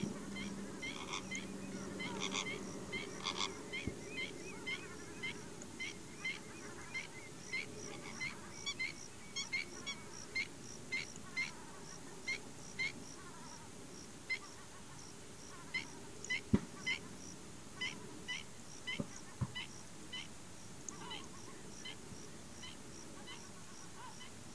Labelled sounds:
Black-winged Stilt (Himantopus himantopus)
- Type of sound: flight call
- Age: adult
- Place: Montsià (near Els Muntells), Tarragona, Catalunya, Spain
- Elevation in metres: 0
- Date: 2022-05-20 06:00